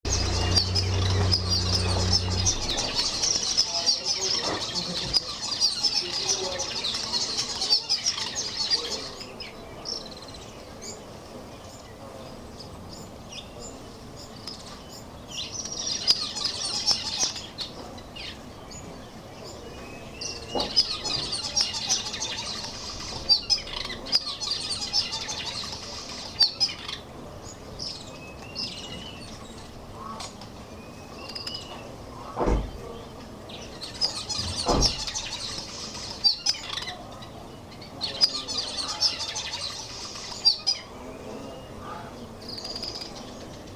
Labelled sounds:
Lesser Masked Weaver (Ploceus intermedius)
- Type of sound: call
- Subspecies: intermedius
- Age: adult
- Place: Mweya Lodge, Queen Elizabeth NP, Uganda
- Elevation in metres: 950
- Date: 2018-05-20 16:30
- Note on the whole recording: Nesting colony by entrance to Lodge